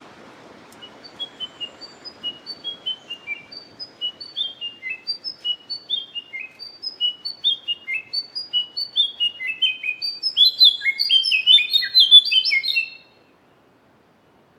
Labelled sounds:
White-browed Shortwing (Brachypteryx montana)
- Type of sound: song
- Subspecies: saturata
- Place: Mount Kerinci, West Sumatra, Sumatra, Indonesia
- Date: 2009-08-28 07:14